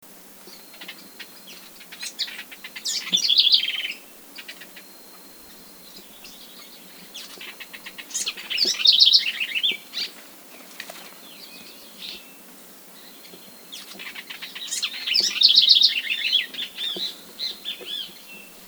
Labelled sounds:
House Wren (Troglodytes aedon)
- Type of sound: song
- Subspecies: musculus
- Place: Monte Alegre, Telêmaco Borba, Paraná, Brazil
- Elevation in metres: 850
- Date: 2016-08-11 07:00
- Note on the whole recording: FCF2005 - Fonoteca Casa da Floresta